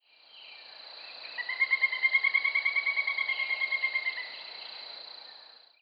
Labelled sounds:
Pileated Woodpecker (Dryocopus pileatus)
- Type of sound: song
- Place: Saucier pond, Plaucheville, Avoyelles Parish, Louisiana, United States
- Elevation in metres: 10
- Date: 2017-04-09 09:30
- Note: Field Number: LA2017 JRS 47b